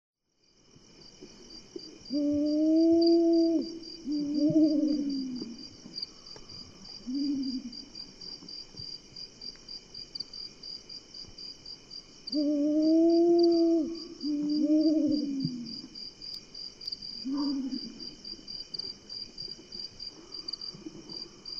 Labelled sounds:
Arabian Eagle-Owl (Bubo milesi)
- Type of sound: duet, song
- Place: Khasur, Dhofar Governorate, Oman
- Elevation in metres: 260
- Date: 2023-01-25 19:30